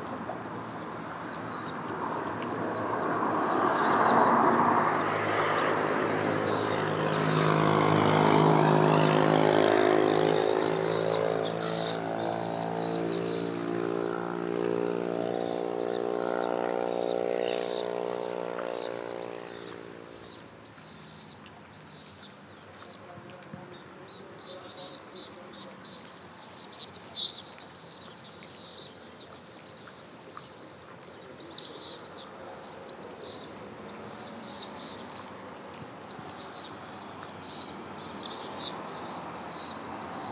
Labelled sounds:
Pallid Swift (Apus pallidus)
- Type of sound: flight call